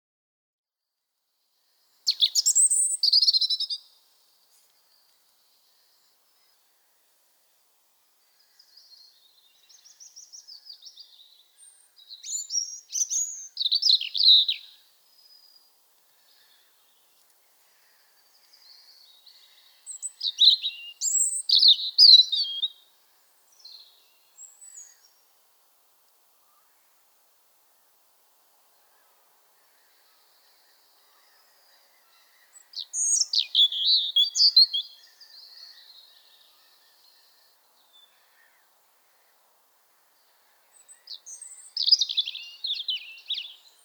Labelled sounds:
European Robin (Erithacus rubecula)
- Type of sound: song
- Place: Stange, Hedmark, Norway
- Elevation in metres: 150
- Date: 2013-05-12 21:00